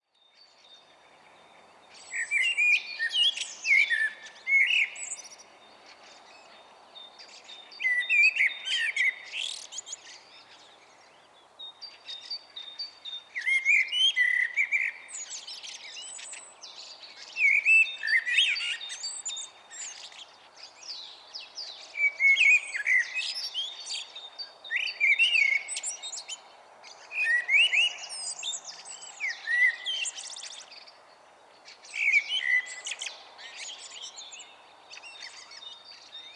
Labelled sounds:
Common Blackbird (Turdus merula)
- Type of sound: song
- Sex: male
- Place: Tartu, Tartu City, Tartu maakond, Estonia
- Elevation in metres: 70
- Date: 2023-04-21 08:00